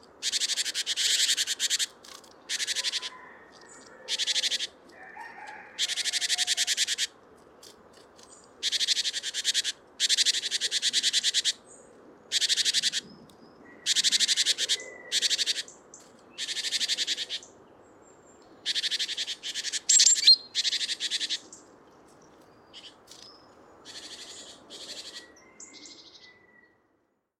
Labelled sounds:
Great Tit (Parus major)
- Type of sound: call